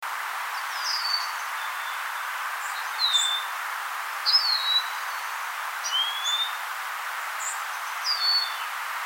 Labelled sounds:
Lesser Goldfinch (Spinus psaltria)
- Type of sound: call
- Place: 2310 North Wygant Street, North Portland, Multnomah County, Oregon, United States
- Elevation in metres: 60
- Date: 2019-05-02 15:44